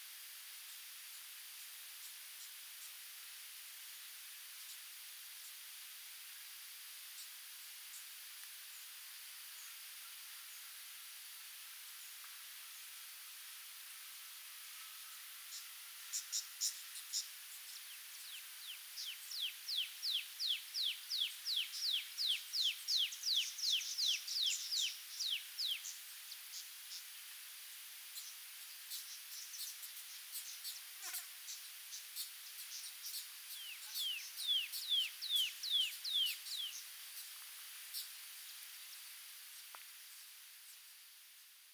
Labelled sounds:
Red-winged Prinia (Prinia erythroptera)